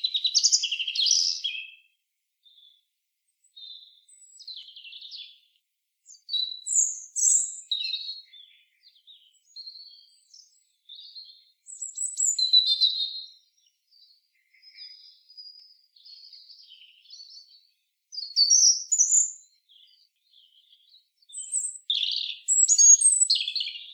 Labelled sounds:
European Robin (Erithacus rubecula)
- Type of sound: song